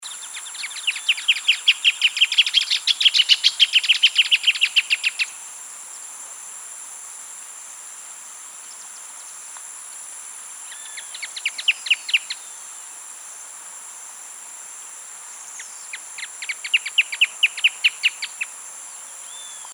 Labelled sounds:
Band-tailed Hornero (Furnarius figulus)
- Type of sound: song
- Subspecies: figulus
- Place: Reserva Ecológica de Guapiaçu, RJ, Brazil
- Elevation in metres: 30
- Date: 2005-04-07 16:30